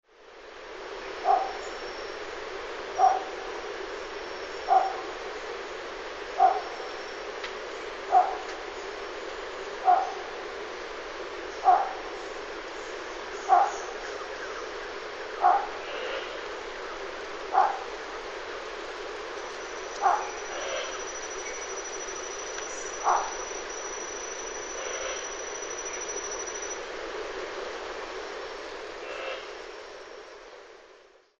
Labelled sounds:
Golden Fruit Dove (Ptilinopus luteovirens)
- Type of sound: song
- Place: FEA Tower Trail, Colo y Suva, Viti Levu, Fiji
- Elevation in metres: 280
- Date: 2012-06-23 11:04
- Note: Bird a bit distant. Incomplete series of calls.Recording equipment: Telinga pro 7 stereo dat mic, sound devices 702